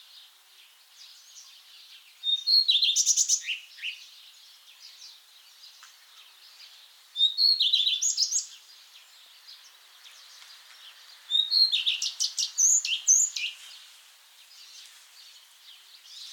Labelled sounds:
Common Redstart (Phoenicurus phoenicurus)
- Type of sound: nocturnal flight call, song
- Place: Aspiran, Hérault, Occitanie, France
- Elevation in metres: 80
- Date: 2020-04-07 08:15